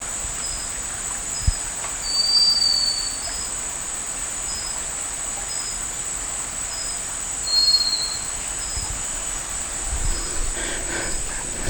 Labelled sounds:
Berlepsch's Tinamou (Crypturellus berlepschi)
- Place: San Cipriano, Buenaventura, Valle del Cauca, Colombia
- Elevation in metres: 80
- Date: 2023-06-20 07:00